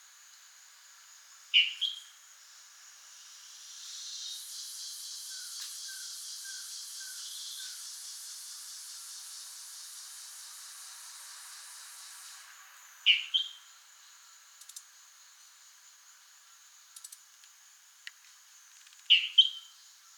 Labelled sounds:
Dwarf Tyrant-Manakin (Tyranneutes stolzmanni)
- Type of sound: song